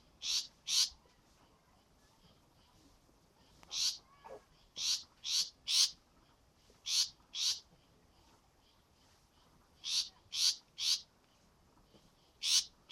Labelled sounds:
Grey-backed Shrike (Lanius tephronotus)
- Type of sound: call